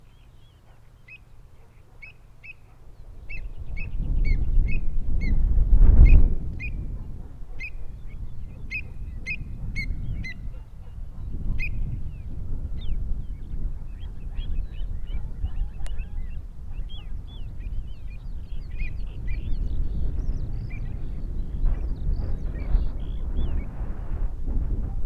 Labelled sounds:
Pied Avocet (Recurvirostra avosetta)
- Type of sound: alarm call
- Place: Gmina Rydzyna (near Dąbcze), leszczyński, wielkopolskie, Poland
- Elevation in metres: 90
- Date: 2020-05-22 13:40